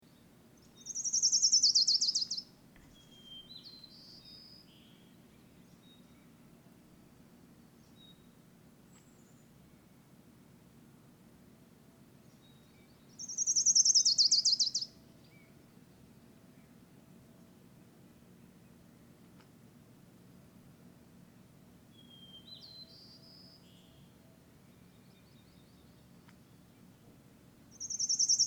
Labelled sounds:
Orange-crowned Warbler (Leiothlypis celata)
- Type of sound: song
- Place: Beluga, Kenai Peninsula Borough, Alaska, United States
- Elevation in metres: 40
- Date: 2014-05-16 12:04
- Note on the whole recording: Natural song, recording unmodified